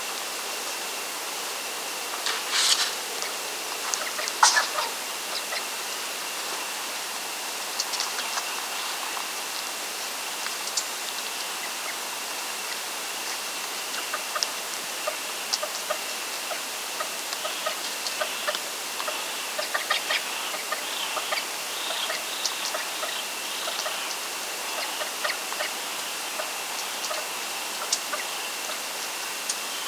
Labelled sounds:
Griffon Vulture (Gyps fulvus)
- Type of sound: call